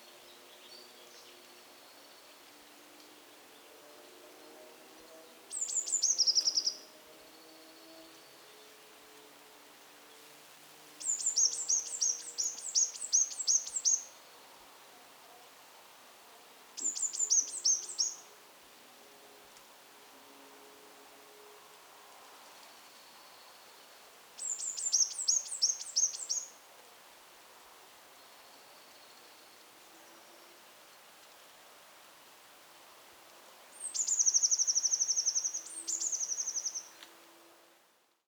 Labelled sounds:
Eurasian Blue Tit (Cyanistes caeruleus)
- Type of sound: song